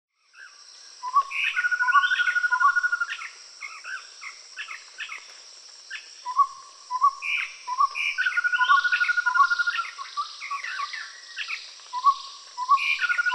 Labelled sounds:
Chestnut-rumped Babbler (Stachyris maculata)
- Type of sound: song
- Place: Deremakot forest reserve, Sabah, Borneo, Malaysia
- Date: 2017-02-09 07:00
- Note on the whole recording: Duet song